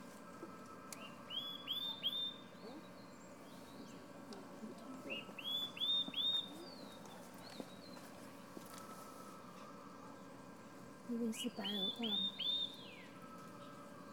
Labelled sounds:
Steere's Liocichla (Liocichla steerii)
- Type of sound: song
- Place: Heping District, Nantou County, Taichung City, Taiwan
- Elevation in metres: 2200
- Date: 2018-07-01 07:00
- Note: 當場出現的鳥種有煤山雀、青背山雀、紅頭山雀、黃腹琉璃、藪鳥、冠羽畫眉、白耳畫眉、星鴉,聲音來自樹林中層